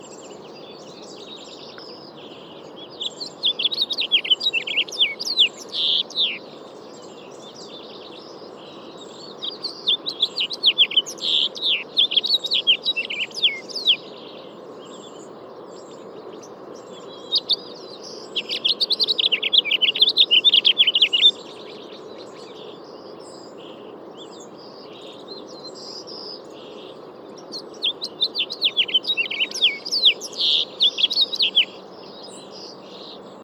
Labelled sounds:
House Finch (Haemorhous mexicanus)